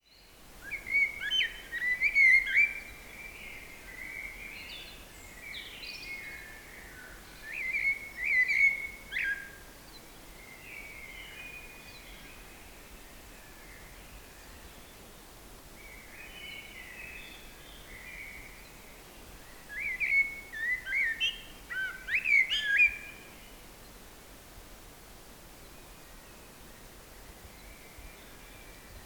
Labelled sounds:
Common Blackbird (Turdus merula)
- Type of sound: song
- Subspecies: cabrerae
- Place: Madeira, Madeira, Portugal
- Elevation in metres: 1400
- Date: 2016-04-28 18:25